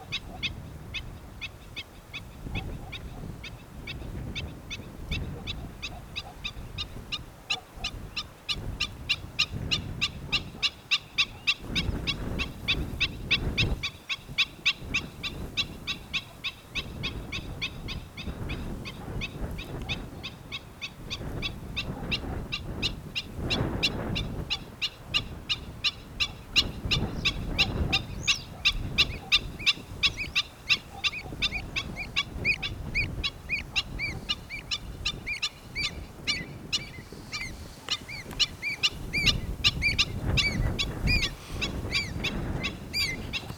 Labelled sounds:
Black-winged Stilt (Himantopus himantopus)